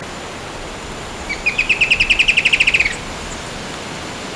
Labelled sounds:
Pygmy Antwren (Myrmotherula brachyura)
- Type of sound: call
- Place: Noel Kempff Mercado National Park, Huanchaca Dos, Bolivia
- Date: 2002-11-10 08:20